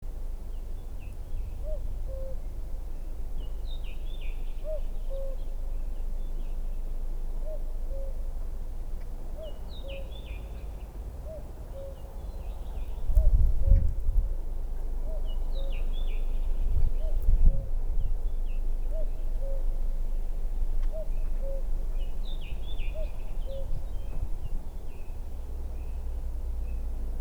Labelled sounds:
Common Cuckoo (Cuculus canorus)
- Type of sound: song
- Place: Purovsky District, Yamalo-Nenets Autonomous Okrug, Russian Federation
- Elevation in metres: 60
- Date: 2018-06-05 23:00